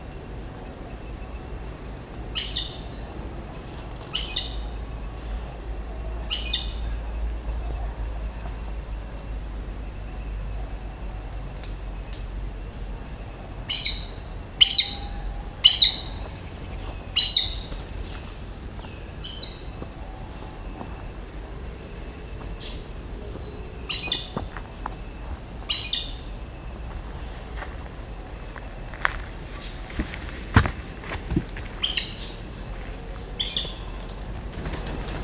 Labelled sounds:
Chestnut-eared Aracari (Pteroglossus castanotis)
- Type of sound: call
- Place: Parque Provincial Araucaria, San Pedro, Misiones, Argentina
- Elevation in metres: 550
- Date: 2019-03-25 19:00